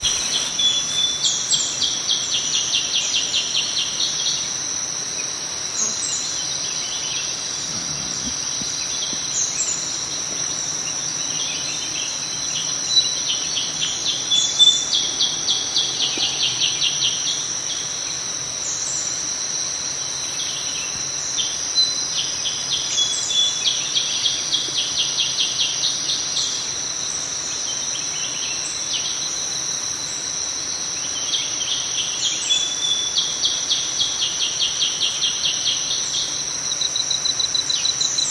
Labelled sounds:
Black-headed Bulbul (Brachypodius melanocephalos)
- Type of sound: song
- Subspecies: melanocephalos
- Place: Pasaman, Kabupaten Pasaman Barat, Sumatera Barat, Indonesia
- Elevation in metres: 900
- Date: 2018-03-31 08:40
- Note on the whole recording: Unknown song of ca 13 notes, in descending series of sets of 3-5 notes. Identified by James Eaton